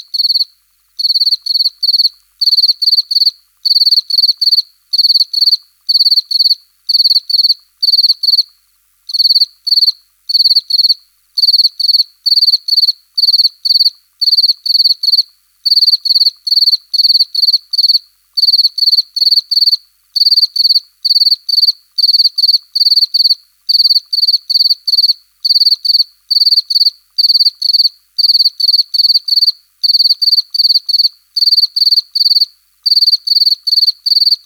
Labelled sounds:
Teleogryllus mitratus
- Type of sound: calling song